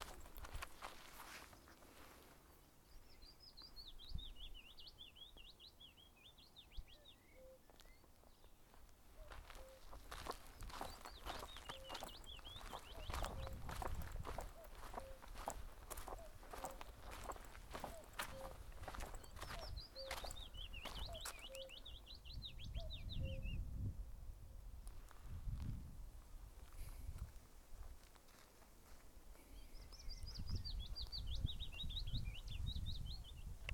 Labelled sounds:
Common Cuckoo (Cuculus canorus)
- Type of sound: song
- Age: adult
- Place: Thursley Common NNR, United Kingdom
- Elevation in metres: 60
- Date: 2020-05-21 10:01
- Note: Recorded using Tascam DR-05x at Thursley NNR. A Willow Warbler was much closer, although the Cuckoo was the target bird for recording